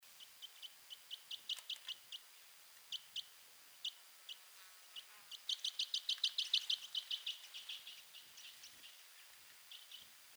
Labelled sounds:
Red Crossbill (Loxia curvirostra)
- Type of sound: flight call
- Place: Barfoot Park, Chiricahua Mountains, Cochise County, Arizona, United States
- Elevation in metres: 2500
- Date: 2012-08-26 09:18
- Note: three birds perched, one calling, then took off as the calls sped up; large-billed birds